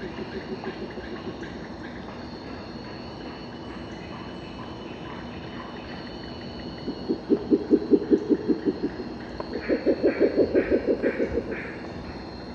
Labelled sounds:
Spectacled Owl (Pulsatrix perspicillata)
- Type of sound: song